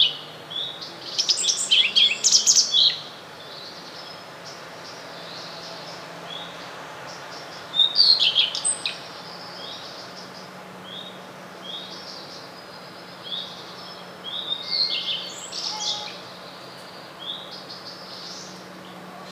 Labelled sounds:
Common Redstart (Phoenicurus phoenicurus)